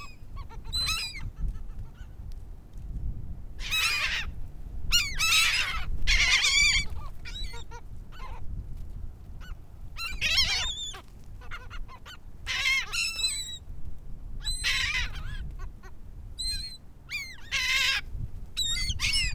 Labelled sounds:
Laughing Gull (Leucophaeus atricilla)